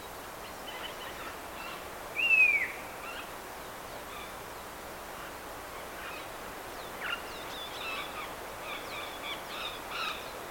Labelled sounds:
Fuertes's Parrot (Hapalopsittaca fuertesi)
- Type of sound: call, song
- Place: Finca La Judea, Vereda Pedregales Alto, Génova, Quindio, Colombia
- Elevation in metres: 3300
- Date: 2009-04-11 16:10